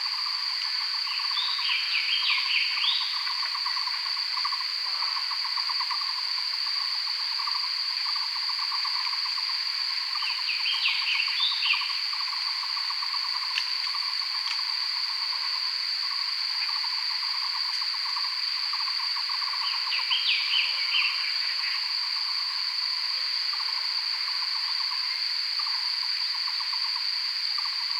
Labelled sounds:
Greyish-crowned Leafbird (Chloropsis lazulina)
- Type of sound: song
- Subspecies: lazulina
- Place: Jianfengling, Hainan, China
- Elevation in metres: 950
- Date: 2018-12-02 14:30
- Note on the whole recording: Song heard near the beginning of the boardwalk in the mountain primeval forest of Jianfengling Nature Reserve on Hainan